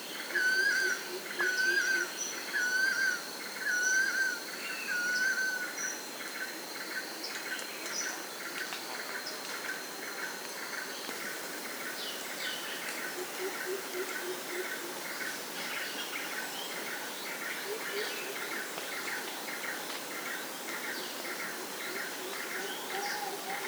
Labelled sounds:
Banded Kingfisher (Lacedo pulchella)
- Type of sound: song